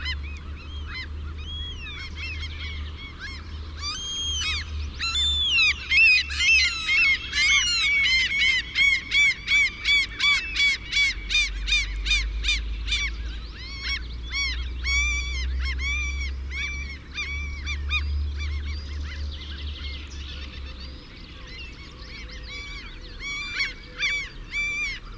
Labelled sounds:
Common Gull (Larus canus)